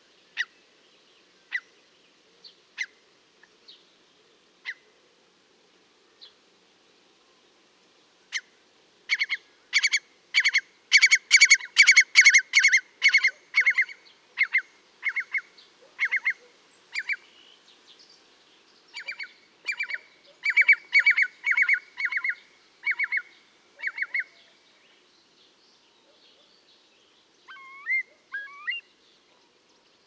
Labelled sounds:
Eurasian Curlew (Numenius arquata)